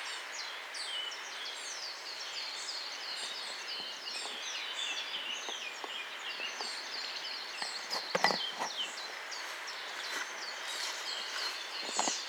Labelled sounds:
Willow Tit (Poecile montanus)